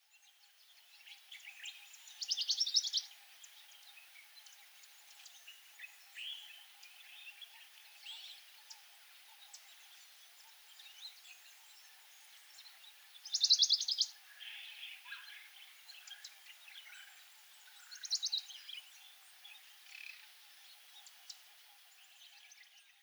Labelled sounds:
Western Bonelli's Warbler (Phylloscopus bonelli)
- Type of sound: song
- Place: Diembéring (fields NE), Oussouye, Casamance, Senegal
- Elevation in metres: 10
- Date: 2017-03-08 07:30
- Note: Singing while feeding in an acacia tree